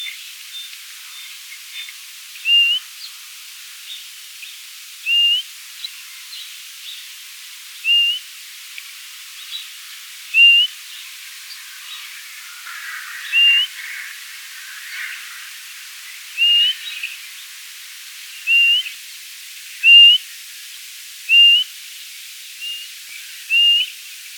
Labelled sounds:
Ant-eating Chat (Myrmecocichla formicivora)
- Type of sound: call
- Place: City of Matlosana (near Klerksdorp), Southern DC, North West, South Africa
- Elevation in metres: 1300
- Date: 2020-05-23 06:30
- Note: Wind noise reduced